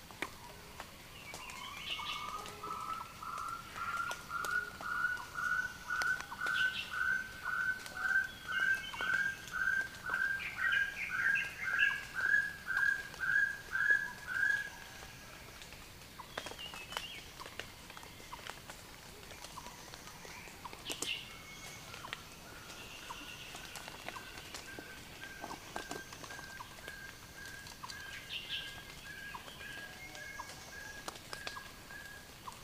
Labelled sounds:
Taiwan Partridge (Arborophila crudigularis)
- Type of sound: song